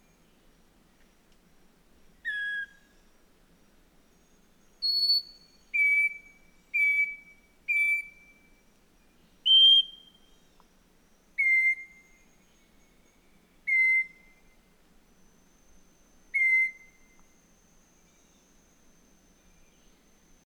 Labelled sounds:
Southern Nightingale-Wren (Microcerculus marginatus)
- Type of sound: song